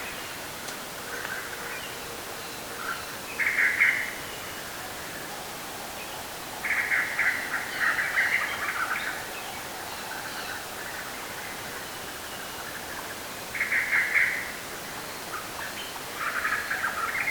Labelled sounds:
Little Greenbul (Eurillas virens)
- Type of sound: song